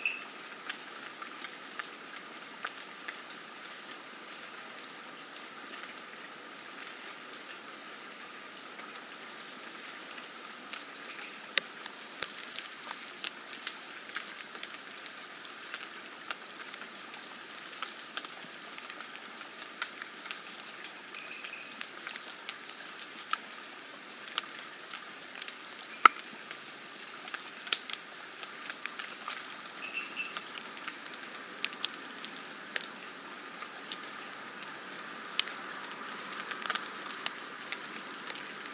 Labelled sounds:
Cinnamon Flycatcher (Pyrrhomyias cinnamomeus)
- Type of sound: song